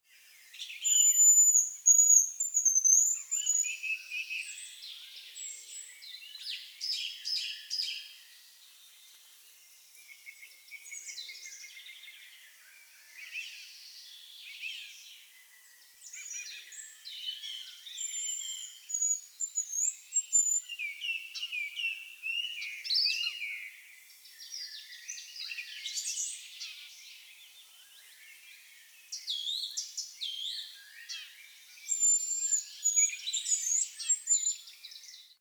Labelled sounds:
Hazel Grouse (Tetrastes bonasia)
- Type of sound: song
- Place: Zales'ye, Pruzhany District, Brest Region, Belarus
- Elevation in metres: 160
- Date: 2019-05-23